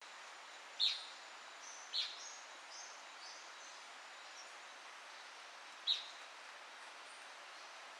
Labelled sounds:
Dull-mantled Antbird (Sipia laemosticta)
- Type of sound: call
- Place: La Fortuna (near El Castillo), San Ramón, Alajuela Province, Costa Rica
- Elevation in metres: 750
- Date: 2024-01-04 08:00